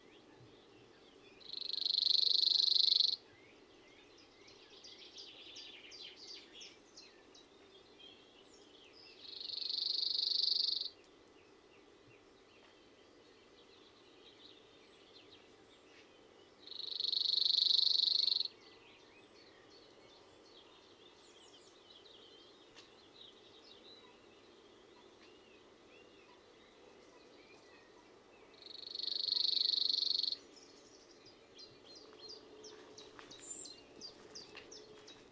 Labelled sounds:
Cirl Bunting (Emberiza cirlus)
- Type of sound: song
- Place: Espace naturel départemental du domaine de Careil (near Iffendic), Ille-et-Vilaine, Bretagne, France
- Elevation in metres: 80
- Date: 2022-05-04 21:21